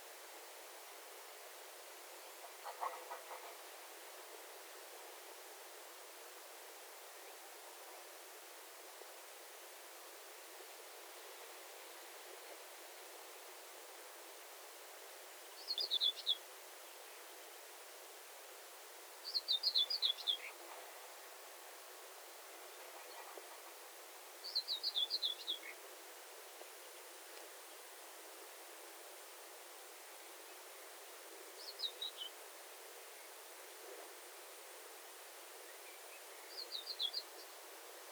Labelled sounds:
Common Whitethroat (Curruca communis)
- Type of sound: call, song, subsong
- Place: Bobingen / Schwettinger -in Bayern, Germany
- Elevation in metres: 516
- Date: 2018-06-28